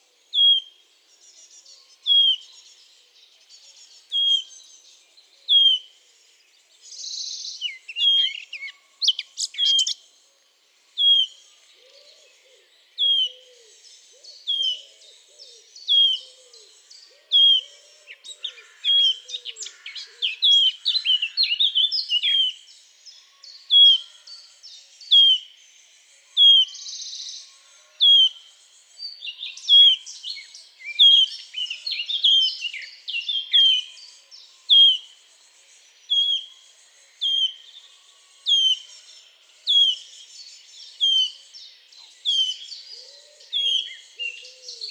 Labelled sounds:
Wood Warbler (Phylloscopus sibilatrix)
- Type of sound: alarm call, call
- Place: Forêt Domaniale des Trois Pignons (near Arbonne-la-Forêt), Seine-et-Marne, Île-de-France, France
- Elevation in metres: 70
- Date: 2019-06-01 06:00